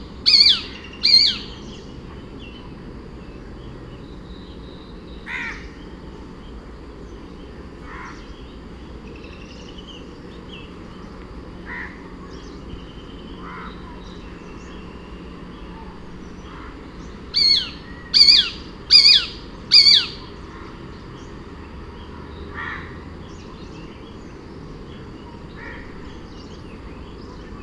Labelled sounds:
Shikra (Accipiter badius)
- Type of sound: call
- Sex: male
- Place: Bardez (near Penha de França), North Goa, Goa, India
- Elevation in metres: 40
- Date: 2016-11-09 08:00
- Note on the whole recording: Shikra on the hunt....call when perched on a branch